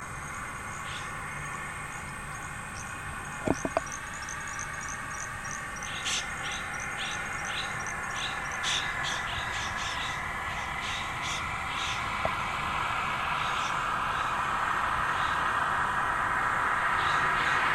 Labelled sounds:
Florida Scrub Jay (Aphelocoma coerulescens)
- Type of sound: call
- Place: Merritt Island NWR, Wilson's Corner, Brevard County, Florida, United States
- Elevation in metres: 0
- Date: 2012-09-19 16:45
- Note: Mediocre recording uploaded primarily because there aren't many examples of this species in Xeno-Canto yet. Several jays were calling across and open area at a distance of 30-50 meters. Loud noise from an approaching car is also audible. Equipment: Olympus LS-10 recorder and a Sennheiser MKE-400 microphone. Modifications to the file: cropped